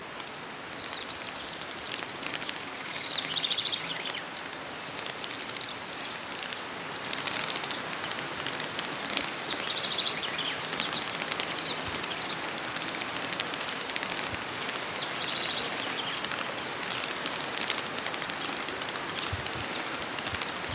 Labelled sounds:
Grey-rumped Swift (Chaetura cinereiventris)
- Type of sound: call
- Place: Ubatuba - Pica Pau area, Sao Paulo, Brazil
- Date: 2004-07-25 08:15
- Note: ID certainty 100%. (Archiv. tape 324 side A track 3 seq. A)